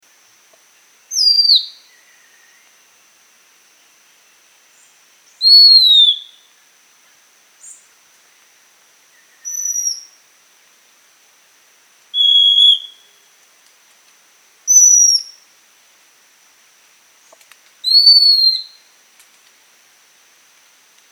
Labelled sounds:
Plumbeous-backed Thrush (Turdus reevei)
- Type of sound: song
- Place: Jorupe NR, Loja, Ecuador
- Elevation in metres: 650
- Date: 2018-03-26